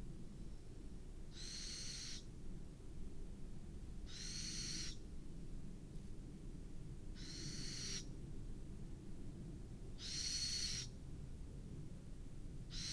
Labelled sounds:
Little Owl (Athene noctua)
- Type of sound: call